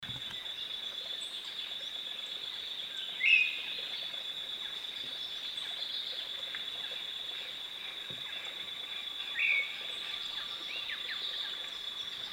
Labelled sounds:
Brown Tinamou (Crypturellus obsoletus)
- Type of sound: call
- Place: Cordillera, Departamento de Santa Cruz, Bolivia
- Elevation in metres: 900
- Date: 2017-10-23 19:30